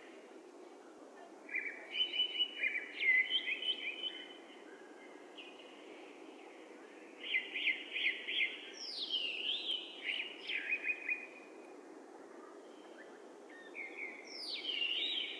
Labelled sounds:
Chinese Blackbird (Turdus mandarinus)
- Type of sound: dawn song